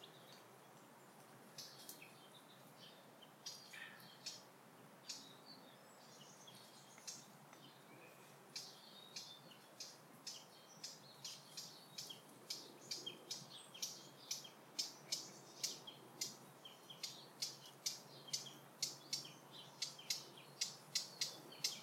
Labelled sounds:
Eurasian Blackcap (Sylvia atricapilla)
- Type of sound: call